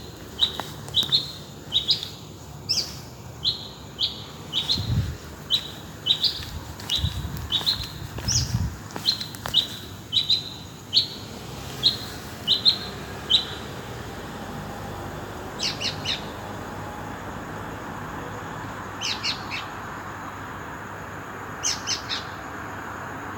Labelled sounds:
White-throated Honeyeater (Melithreptus albogularis)
- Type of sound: dawn song
- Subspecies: albogularis
- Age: adult
- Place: Nightcliff, Darwin Municipality, Northern Territory, Australia
- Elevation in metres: 10
- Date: 2022-01-04 05:54
- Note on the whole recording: pre-dawn song (presumably of male, but bird not seen); recording is a bit echo-y as song if given from trees in middle of carpark and buildings; same bird as XC695580; for same song see also XC695583, XC695584, XC695585, XC695586